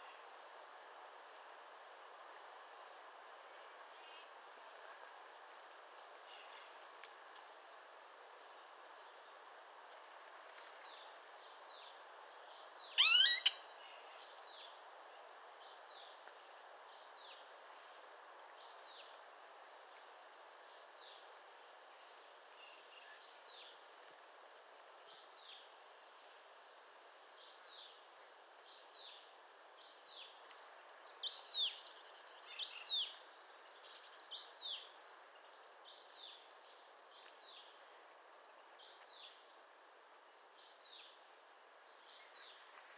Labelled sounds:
Eared Quetzal (Euptilotis neoxenus)